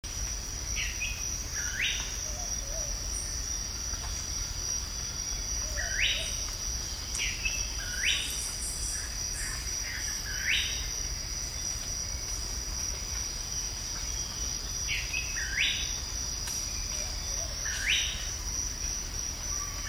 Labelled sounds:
Blue-backed Manakin (Chiroxiphia pareola)
- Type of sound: song
- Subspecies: regina
- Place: Centro de Investigación y Conservación de Río Los Amigos (CICRA), Peru
- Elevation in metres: 260
- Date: 2018-08-18 09:00